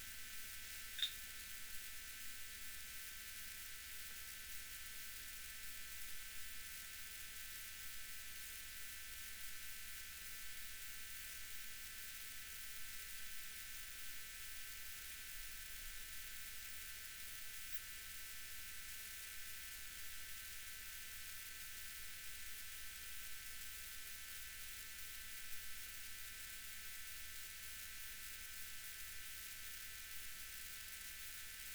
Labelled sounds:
Odontura glabricauda
- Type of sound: calling song
- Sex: male
- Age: adult
- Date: 2007-05-20 23:00
- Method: studio recording
- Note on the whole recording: original filename: ODSP0710.wav, in Gaze-Käseglocke; Mikro-Entfernung 20cm; Tier läuft während Aufnahme umher, unterschiedliche Orientierung zu Mikro